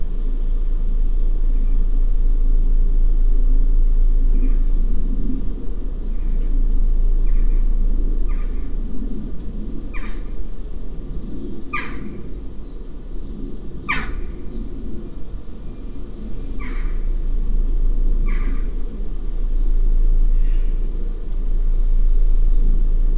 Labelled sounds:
Western Jackdaw (Coloeus monedula)
- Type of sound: call, flight call
- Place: Rosslare Harbour, Wexford, County Wexford, Ireland
- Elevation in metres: 20
- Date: 2023-07-11 22:00